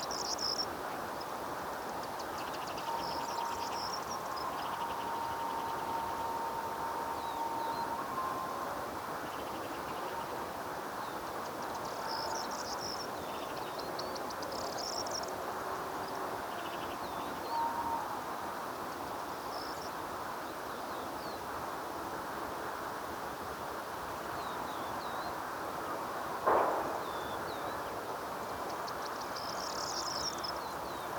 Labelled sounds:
Corn Bunting (Emberiza calandra)
- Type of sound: song